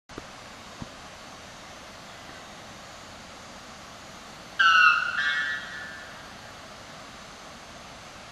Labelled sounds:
White Bellbird (Procnias albus)
- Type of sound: song
- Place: Dékou-dékou, Saint-Laurent-du-Maroni, French Guiana
- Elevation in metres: 320
- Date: 2020-09-19 08:30